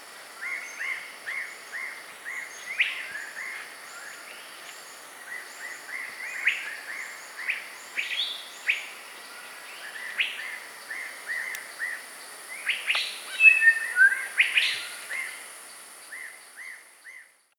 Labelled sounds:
Philippine Fairy-bluebird (Irena cyanogastra)